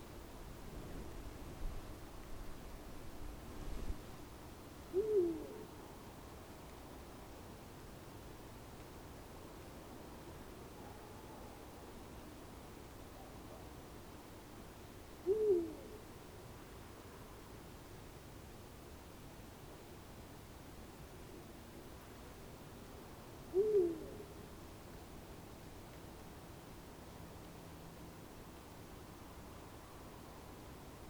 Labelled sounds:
Eurasian Eagle-Owl (Bubo bubo)
- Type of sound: song